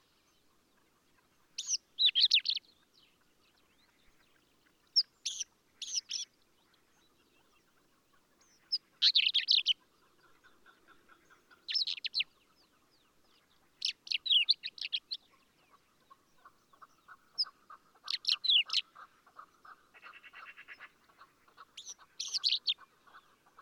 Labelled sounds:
Pied Wheatear (Oenanthe pleschanka)
- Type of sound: song